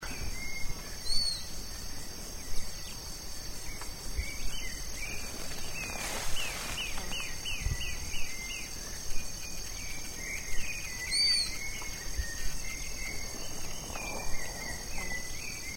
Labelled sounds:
Rufous-thighed Kite (Harpagus diodon)
- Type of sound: alarm call
- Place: Entrada a Gendarmeria (Ruta 2 c. Km35), area PP Mocona, Guarani, El Soberbio, Misiones, Argentina
- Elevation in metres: 170
- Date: 2012-12-28 12:00